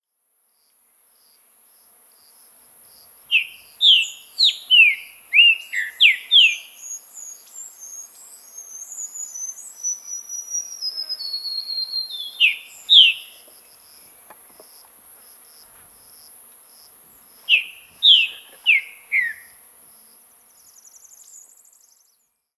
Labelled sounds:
Green-winged Saltator (Saltator similis)
- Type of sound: song
- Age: adult
- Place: Cerro Cora, Candelaria, Misiónes, Argentina
- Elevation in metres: 160
- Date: 2020-10-24 16:30